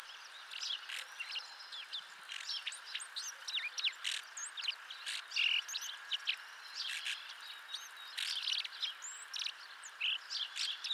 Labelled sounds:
Lark Sparrow (Chondestes grammacus)
- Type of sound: subsong
- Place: Iztapalapa (near Ciudad de México), Ciudad de México, Mexico
- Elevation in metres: 2200
- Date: 2022-02-16 08:30